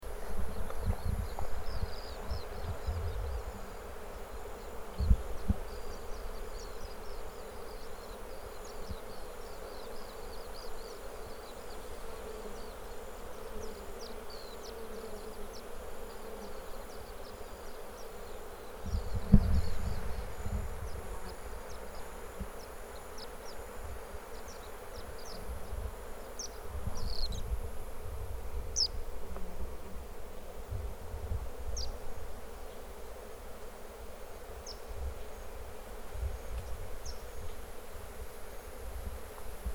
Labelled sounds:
Grey-rumped Swift (Chaetura cinereiventris)
- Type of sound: song
- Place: Forestal Belga (Cruce Caballero), San Pedro, Misiones, Argentina
- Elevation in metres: 420
- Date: 2019-10-09 14:00
- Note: BLL512-29 "AVES ARGENTINAS/AOP Inventario Fauna"